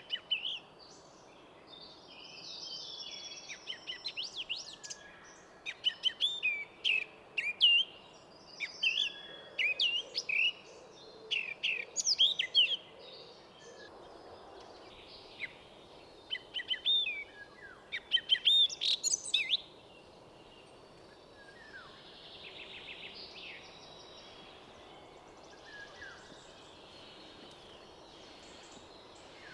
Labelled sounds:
Eurasian Blackcap (Sylvia atricapilla)
- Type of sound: song